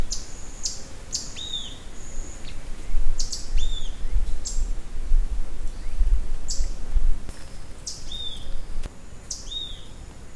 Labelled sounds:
Spot-winged Antbird (Myrmelastes leucostigma)
- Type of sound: call
- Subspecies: infuscatus
- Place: San Martín, Meta, Colombia
- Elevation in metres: 170
- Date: 2018-11-21 09:28